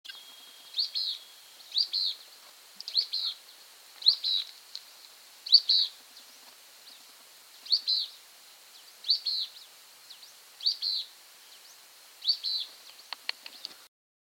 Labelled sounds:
Pale-breasted Spinetail (Synallaxis albescens)
- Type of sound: song
- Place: Antônio Dias, Minas Gerais, Brazil
- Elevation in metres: 550
- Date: 2014-01-25 09:00